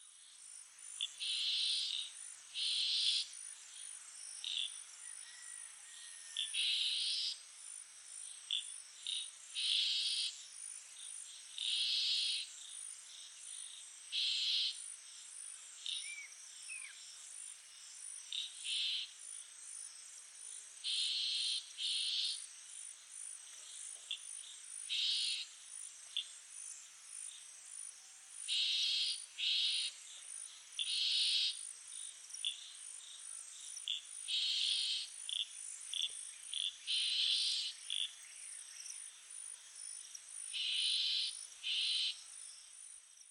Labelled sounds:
Northern Fiscal (Lanius humeralis)
- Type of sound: call
- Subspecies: smithii
- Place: Wulki Farm, Careysburg, Montserrado, Liberia
- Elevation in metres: 30
- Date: 2015-08-24 10:30